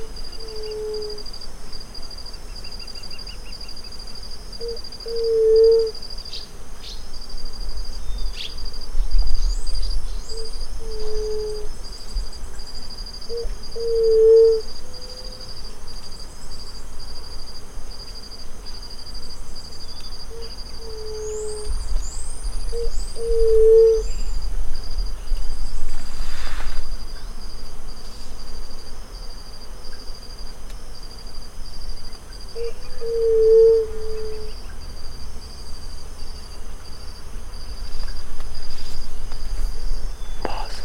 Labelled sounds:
White-tipped Dove (Leptotila verreauxi)
- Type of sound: song